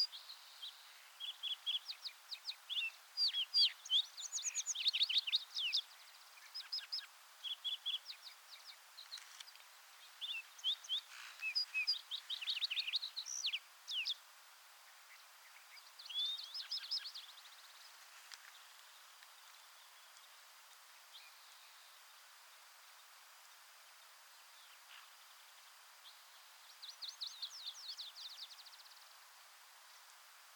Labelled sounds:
Lark Sparrow (Chondestes grammacus)